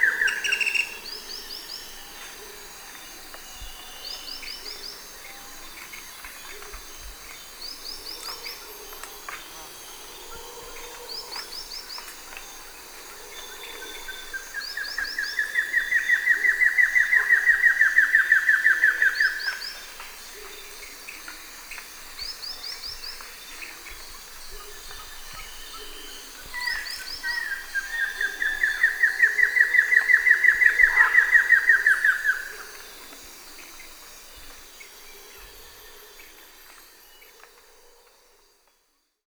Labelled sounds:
Buff-throated Woodcreeper (Xiphorhynchus guttatus)
- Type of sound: canto